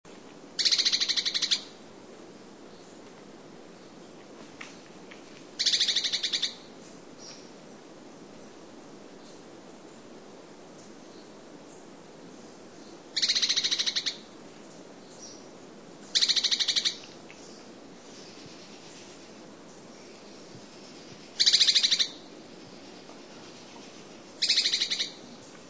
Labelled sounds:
Zeledon's Antbird (Percnostola zeledoni)
- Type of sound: alarm call
- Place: La Delicia, near La Troncal, Canar, Ecuador
- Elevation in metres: 600
- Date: 1996-07-22